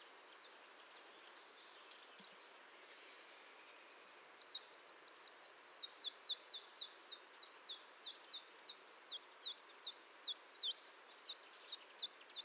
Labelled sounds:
Northern Pygmy Owl (Glaucidium californicum)
- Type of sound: song